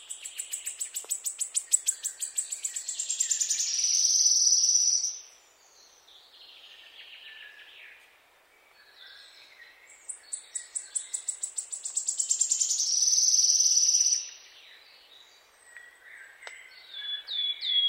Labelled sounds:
Wood Warbler (Phylloscopus sibilatrix)
- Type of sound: song